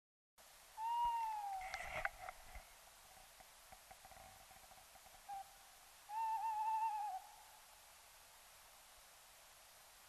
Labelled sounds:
Tawny Owl (Strix aluco)
- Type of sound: song